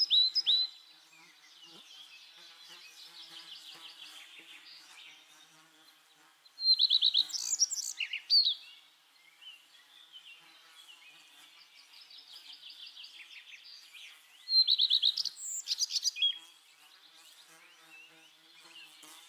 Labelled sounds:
Common Redstart (Phoenicurus phoenicurus)
- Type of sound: song